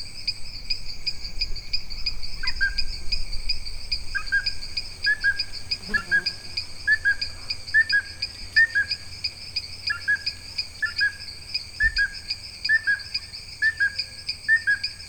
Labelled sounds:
Chestnut-headed Crake (Rufirallus castaneiceps)
- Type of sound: song